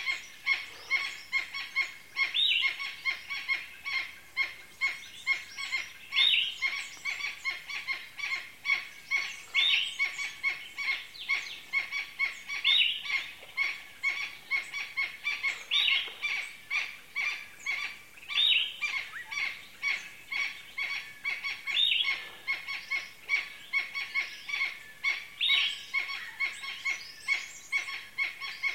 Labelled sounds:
Giant Kingfisher (Megaceryle maxima)
- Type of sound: call